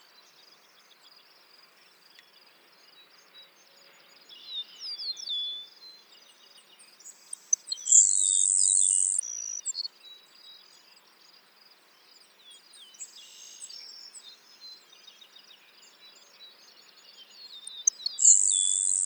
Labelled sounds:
Grasshopper Sparrow (Ammodramus savannarum)
- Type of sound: song